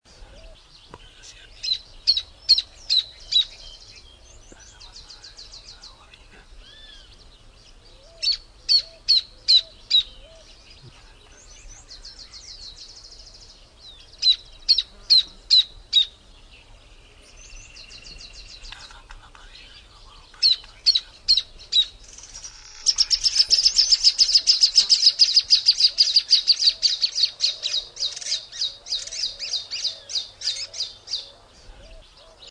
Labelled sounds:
Little Thornbird (Phacellodomus sibilatrix)
- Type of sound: song
- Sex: female, male
- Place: Near Tio Pujio, General San Martin, Córdoba, Argentina
- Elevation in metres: 220
- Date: 1983-11-11 11:30
- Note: A pair of Little Thornbirds were finishing its nest in a Prosopis tree. I played a call of one of them and I obtained this recording